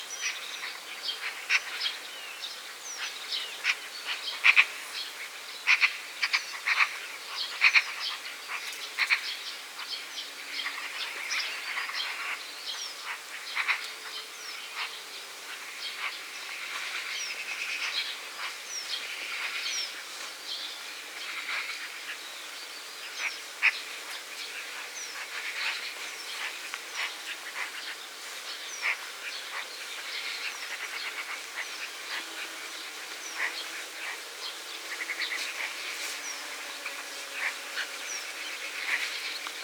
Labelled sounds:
White-crowned Penduline Tit (Remiz coronatus)
- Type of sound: call
- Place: Ivolginsky District, Buryatiya Republits, Russian Federation
- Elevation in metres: 500
- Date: 2019-06-24 06:00